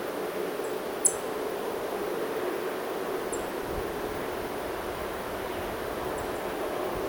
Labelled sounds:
Song Thrush (Turdus philomelos)
- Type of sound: nocturnal flight call
- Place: Saint-Rambert-d'Albon, Drôme, Auvergne-Rhône-Alpes, France
- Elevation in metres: 160
- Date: 2019-10-06 04:30